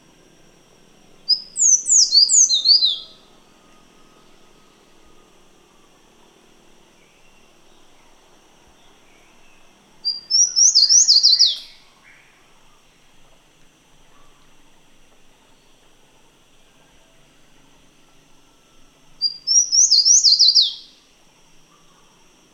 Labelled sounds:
Limestone Leaf Warbler (Phylloscopus calciatilis)
- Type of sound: song
- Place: Ba Be, Vietnam
- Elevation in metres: 150